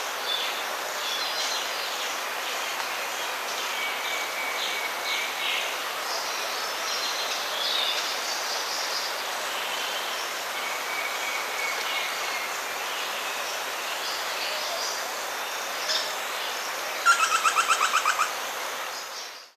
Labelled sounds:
Helmeted Woodpecker (Celeus galeatus)
- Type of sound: call